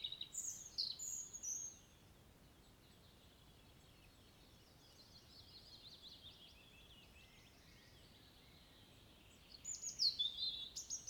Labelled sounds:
European Robin (Erithacus rubecula)
- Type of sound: song